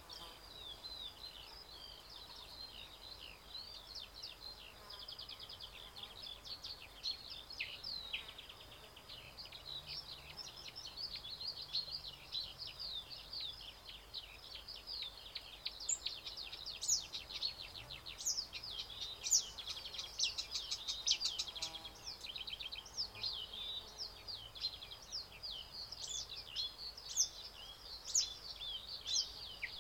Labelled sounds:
Marsh Warbler (Acrocephalus palustris)
- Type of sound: song